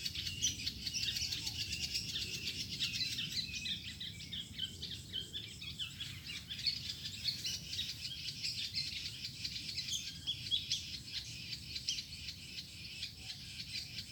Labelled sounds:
Bar-breasted Honeyeater (Ramsayornis fasciatus)
- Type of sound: call